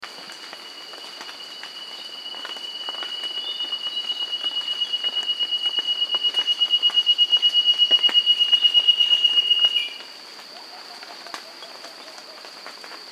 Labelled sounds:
Spotted Jewel-babbler (Ptilorrhoa leucosticta)
- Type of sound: song
- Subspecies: leucosticta
- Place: Arfak Mountain Trek, near Mokwan Village, Irian Jaya Barat, Papua, Indonesia
- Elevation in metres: 1600
- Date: 2013-08-04 13:55